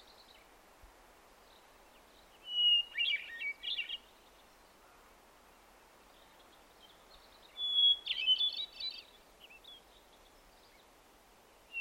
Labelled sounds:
Hermit Thrush (Catharus guttatus)
- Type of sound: song